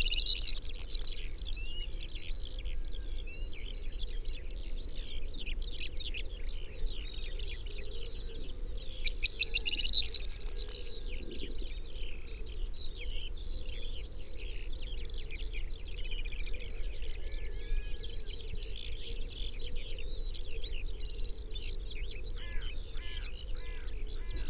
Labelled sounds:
Corn Bunting (Emberiza calandra)
- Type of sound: song